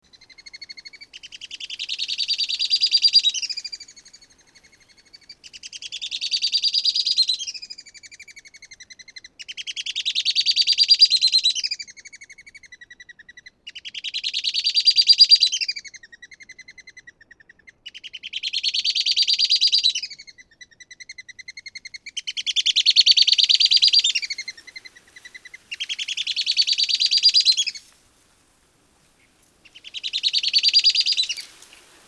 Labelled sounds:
Black-throated Thistletail (Asthenes harterti)
- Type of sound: song
- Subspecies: harterti
- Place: Chuspipata, La Paz, Bolivia
- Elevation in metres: 3000
- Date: 2013-08-26 13:00
- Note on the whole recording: agitated song in response to playback from a bird low in a dense stand of bamboo at the edge of yungas